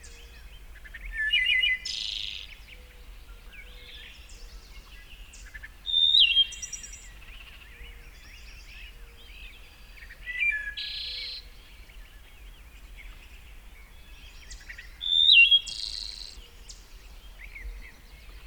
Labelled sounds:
Wood Thrush (Hylocichla mustelina)
- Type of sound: song
- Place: Au Sable SF - Big Creek Rd, Michigan, United States
- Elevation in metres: 180
- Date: 2018-05-13 08:30
- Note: Natural vocalization and same bird as XC419812